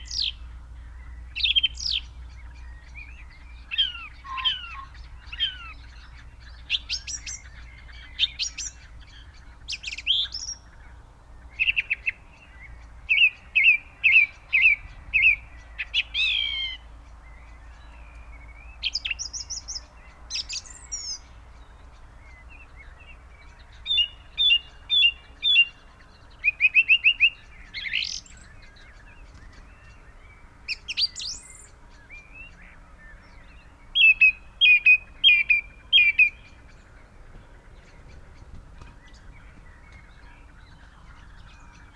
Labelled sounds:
Song Thrush (Turdus philomelos)
- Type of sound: song